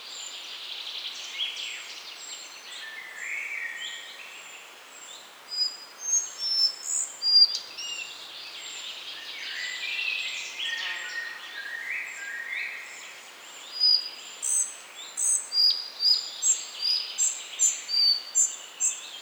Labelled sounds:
Collared Flycatcher (Ficedula albicollis)
- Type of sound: song